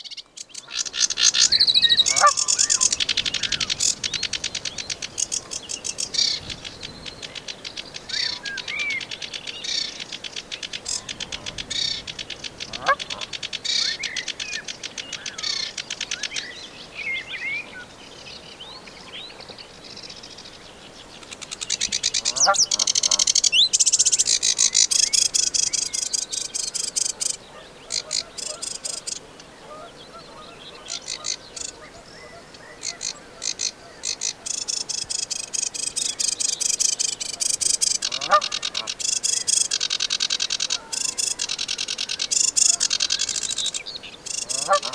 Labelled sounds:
Sedge Warbler (Acrocephalus schoenobaenus)
- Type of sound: song
- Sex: male
- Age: adult
- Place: Whixall, Shropshire, England, United Kingdom
- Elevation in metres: 90
- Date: 2023-05-28 04:40
- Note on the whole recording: A Sedge Warbler singing from several perches, quite close by, on the edge of a pool, on a lowland raised bog